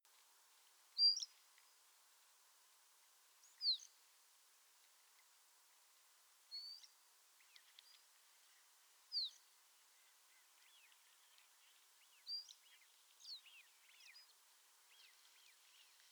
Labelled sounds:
Horned Lark (Eremophila alpestris)
- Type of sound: flight call
- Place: Fort-Mahon-Plage, Somme, Hauts-de-France, France
- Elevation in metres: 0
- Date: 2018-12-28 09:00